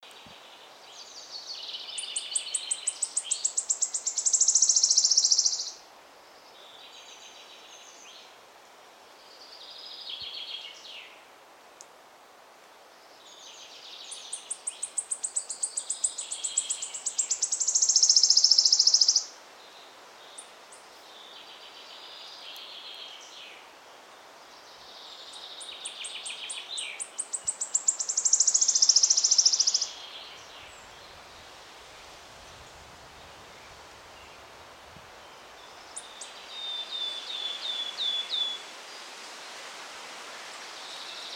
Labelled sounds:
Wood Warbler (Phylloscopus sibilatrix)
- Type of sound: call, song
- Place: Egmond-Binnen, Bergen, Noord-Holland, Netherlands
- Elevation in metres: 20
- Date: 2019-05-04 11:00